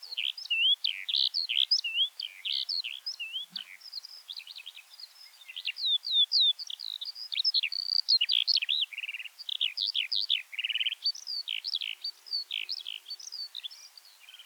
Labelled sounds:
Eurasian Skylark (Alauda arvensis)
- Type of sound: song
- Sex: male
- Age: adult
- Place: Birkenfeld (near Idar-Oberstein), Rheinland-Pfalz, Germany
- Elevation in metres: 300
- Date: 1996-05-30 19:50
- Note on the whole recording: Sony TCD-D7 + 40cm-parabola; open meadow; wav: 48kHz, 16bit; mp3: 320kBps; Filter: HP 700Hz 24dB, NR12dB